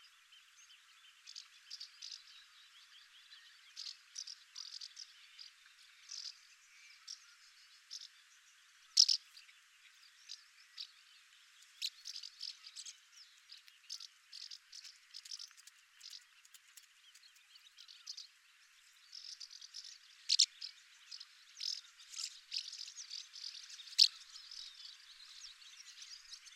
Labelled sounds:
Common House Martin (Delichon urbicum)
- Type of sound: call